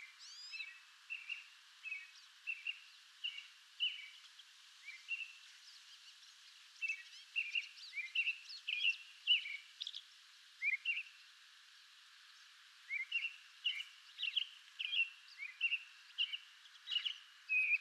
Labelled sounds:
American Robin (Turdus migratorius)
- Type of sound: song